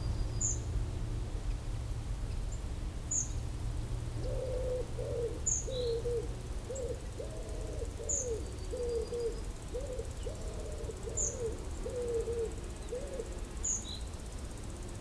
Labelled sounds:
Spotted Flycatcher (Muscicapa striata)
- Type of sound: begging call